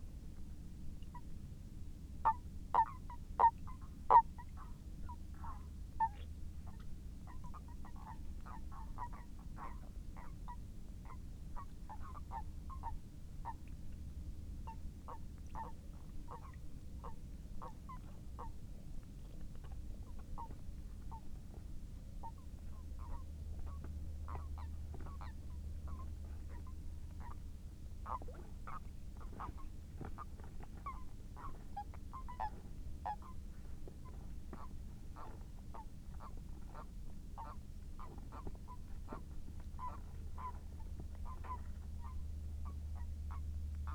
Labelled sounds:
Common Toad (Bufo bufo)
- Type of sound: advertisement call